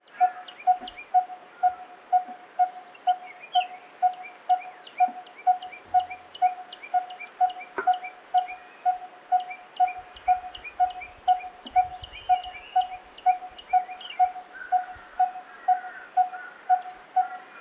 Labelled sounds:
Coppersmith Barbet (Psilopogon haemacephalus)
- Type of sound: song
- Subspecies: indicus
- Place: Don Khon, Champasak, Laos
- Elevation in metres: 80
- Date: 2022-03-06 07:30